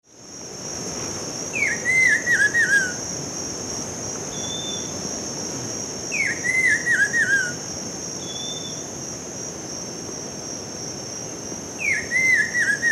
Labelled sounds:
Slate-colored Grosbeak (Saltator grossus)
- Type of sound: song
- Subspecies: grossus
- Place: Morona-Santiago: e-slope Cord. de Cutucú: Uuntsuants, Ecuador
- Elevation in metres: 560
- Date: 2002-01-16